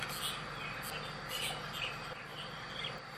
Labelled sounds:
Masked Tityra (Tityra semifasciata)
- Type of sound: song
- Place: Hotel Colonial Iguaçu - Foz do Iguaçu, Paraná, Brazil
- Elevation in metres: 200
- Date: 2023-11-19 7:53